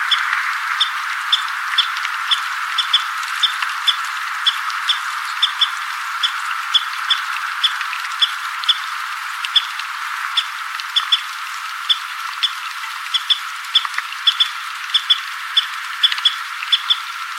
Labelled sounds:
Carolina Wren (Thryothorus ludovicianus)
- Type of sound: call
- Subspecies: ludovicianus
- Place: Overgaard senior center, Navajo County, Arizona, United States
- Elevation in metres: 2000
- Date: 2015-12-16 11:00
- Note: Same individual as XC295852 and XC295854. Only fourth record of this species for Arizona. Photographs also obtained and submitted for documentation to Arizona Bird Committee. Amplification, low and high pass filters used in Audacity. Bird was first photographed and reported by Jerry Jackson on 14 Dec. 2015. After spending a while waiting at feeders of his nearby residence, I tried playing calls from the Sibley app on my phone and eventually the bird popped up in a weeping willow in a nearby yard and called. The only vocalizations it gave were these "dit, dit-dit" alarm call notes. Snow was on the ground from a recent storm and temperature had been at or below 0 degrees Fahrenheit that morning